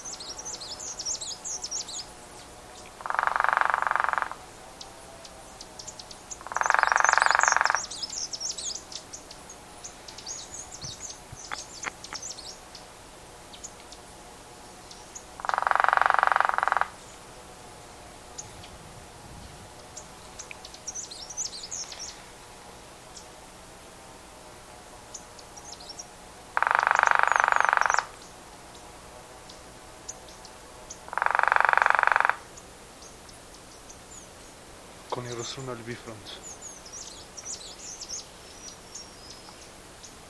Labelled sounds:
Capped Conebill (Conirostrum albifrons)
- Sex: male
- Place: Sonsón, Antioquia, Vereda San Francisco, Cerro de las Palomas, Páramo de Sonsón, Colombia
- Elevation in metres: 2800
- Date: 2010-01-07 08:00
- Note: Ref OHM068B 0409. One male in mixed flocks, singing perched in the top of the tree. Quercus forest. Natural Vocalization. About 15m to mic